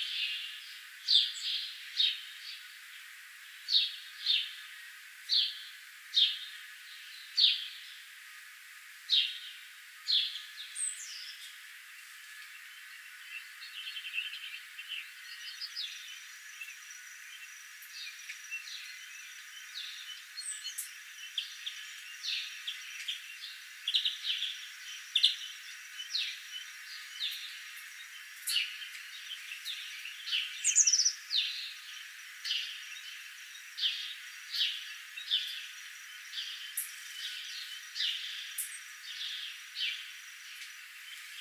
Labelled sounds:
House Sparrow (Passer domesticus)